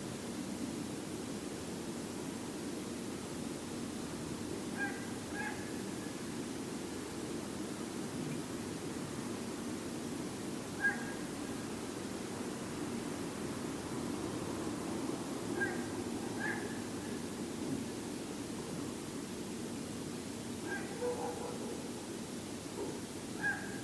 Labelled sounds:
Tawny Owl (Strix aluco)
- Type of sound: call